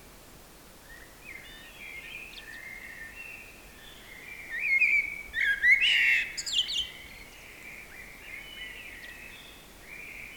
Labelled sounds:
Common Blackbird (Turdus merula)
- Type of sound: song